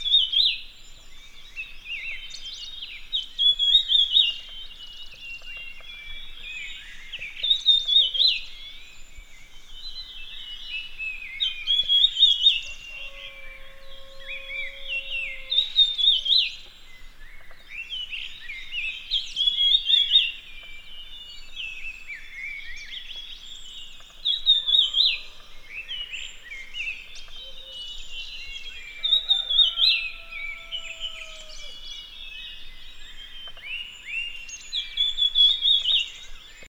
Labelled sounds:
Rusty-capped Fulvetta (Schoeniparus dubius)
- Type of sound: song